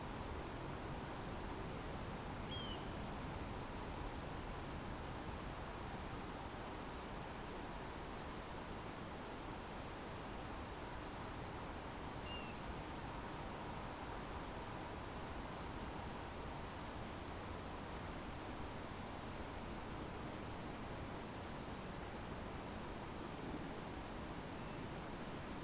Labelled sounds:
European Golden Plover (Pluvialis apricaria)
- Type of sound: nocturnal flight call
- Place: Great Britain (near London), Greater London, England, United Kingdom
- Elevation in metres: 70
- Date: 2020-12-06 20:00